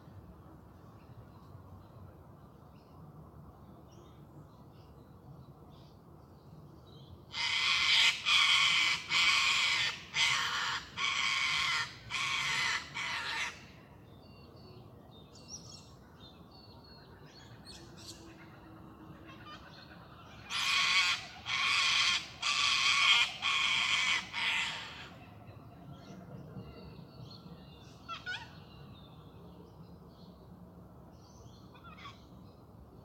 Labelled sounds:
Sulphur-crested Cockatoo (Cacatua galerita)
- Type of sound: call